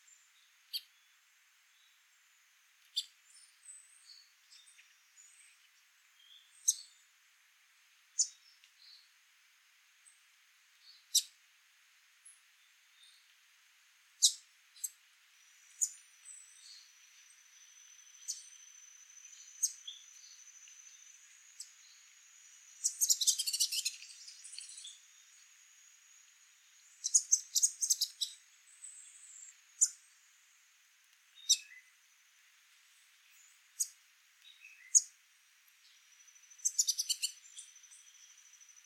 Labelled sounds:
Metallic-green Tanager (Tangara labradorides)
- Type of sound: call
- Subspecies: labradorides
- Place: Pichincha: Mindo 1275 m, Ecuador
- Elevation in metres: 1300
- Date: 2023-08-09 12:30
- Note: two call types; one sharp and single, the other more of a chatter